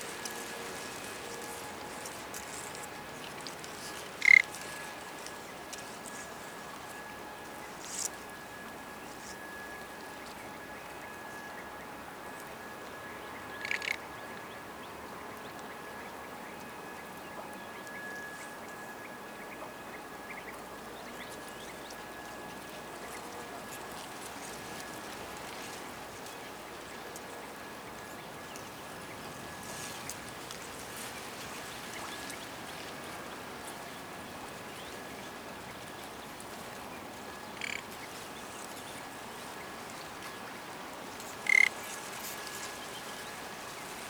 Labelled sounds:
African mole cricket (Gryllotalpa africana)
- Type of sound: calling song